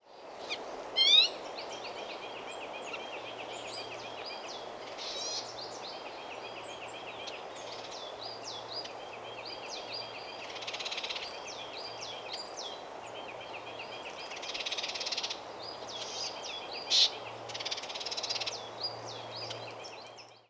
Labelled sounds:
Krüper's Nuthatch (Sitta krueperi)
- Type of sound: call
- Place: Pozantı, Adana, Turkey
- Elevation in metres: 1700
- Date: 2020-12-17 10:15